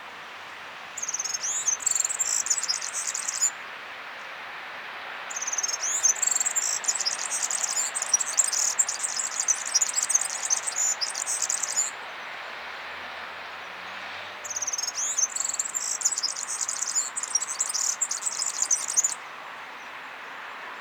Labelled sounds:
European Serin (Serinus serinus)
- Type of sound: song